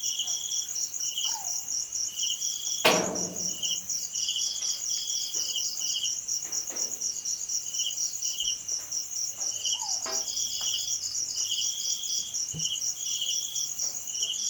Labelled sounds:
Collared Scops Owl (Otus lettia)
- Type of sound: song